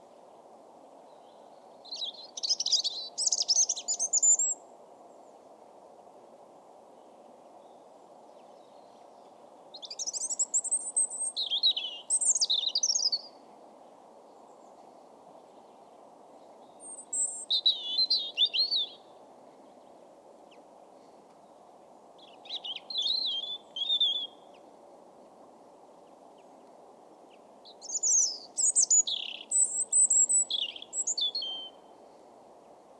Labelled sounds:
European Robin (Erithacus rubecula)
- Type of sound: song
- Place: Stora Tuvan, Umeå, Västerbottens län, Sweden
- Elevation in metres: 0
- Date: 2017-04-18 08:30